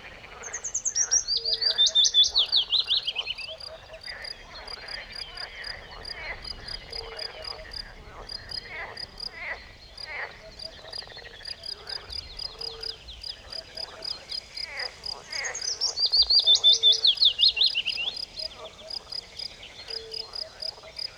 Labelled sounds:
Willow Warbler (Phylloscopus trochilus)
- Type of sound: song